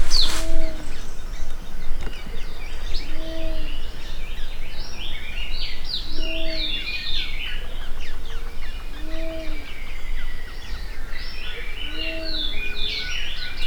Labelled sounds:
Grey-headed Dove (Leptotila plumbeiceps)
- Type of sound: song
- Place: Pooks Hill Lodge (near Springfield), Cayo District, Belize
- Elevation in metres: 90
- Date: 2023-04-21 06:25